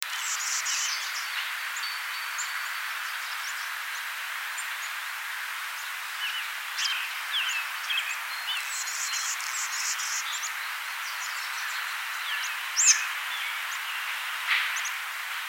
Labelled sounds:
Anna's Hummingbird (Calypte anna)
- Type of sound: song
- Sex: male
- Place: Willamette Bluff, North Portland, Multnomah County, Oregon, United States
- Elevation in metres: 50
- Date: 2019-05-02 07:34